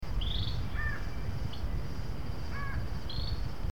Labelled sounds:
Eared Pygmy Tyrant (Myiornis auricularis)
- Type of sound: song
- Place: Paraje María Soledad, Dpto Gral Belgrano, Misiones, Argentina
- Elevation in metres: 320
- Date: 2006-10-18 11:00